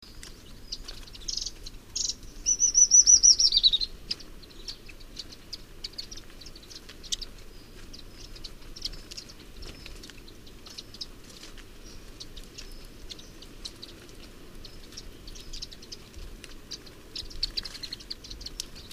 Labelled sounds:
Yellow-throated Fulvetta (Schoeniparus cinereus)
- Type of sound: call
- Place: Dibang Valley, Arunachal Pradesh, India
- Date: 2006-03-18